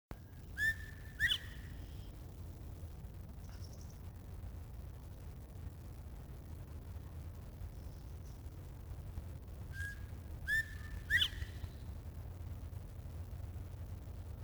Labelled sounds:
Northern Bobwhite (Colinus virginianus)
- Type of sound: call
- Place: Daphne, Baldwin County, Alabama, United States
- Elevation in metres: 50
- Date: 2021-03-20 08:41
- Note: Unmodified recording in the field. Farmland edge with short deciduous trees and mature pines Overcast, cool morning (52 degrees F) with north wind Call at beginning of recording and then near the end, with the second one including the introductory note, as well as the full "bob-white"